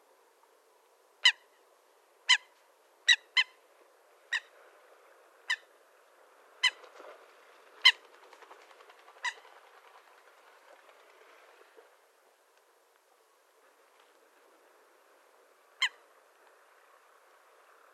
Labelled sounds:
Andean Gull (Chroicocephalus serranus)
- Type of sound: alarm call, call
- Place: Lago Chungara, PN Lauca, XV Region, Chile
- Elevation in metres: 4600
- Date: 2015-04-29 11:00